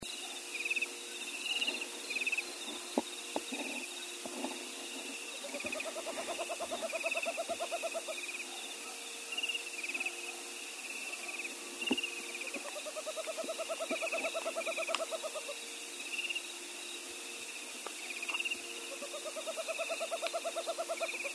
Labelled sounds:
Koepcke's Screech Owl (Megascops koepckeae)
- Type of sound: song
- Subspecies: koepckeae
- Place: Sinsicap, La Libertad, Peru
- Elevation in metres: 2490
- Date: 2004-10-13 20:40
- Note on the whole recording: Response to playback to recording (the only one known at the time) by Dra. Irma Franke. Single individual flew into tree giving agitated song, eventually changing to less-agitated song. Open agricultural fields with Eucalyptus scattered and quince trees. Two other pairs singing in the far background. Also, note someone playing a horrible rendition of 'Japi Birde Tu Yu'. At the time, that was a cause for much tooth gnashing, but now I'm quite pleased with the recording (perhaps because I got better cuts of the Megascops later). Bird on-mic eventually collected (DFL 2217)